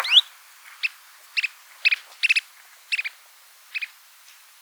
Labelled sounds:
Kentish Plover (Charadrius alexandrinus)
- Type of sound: alarm call, call
- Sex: female
- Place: Hyères, Var, Provence-Alpes-Côte d'Azur, France
- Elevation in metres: 0
- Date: 2017-06-23 09:00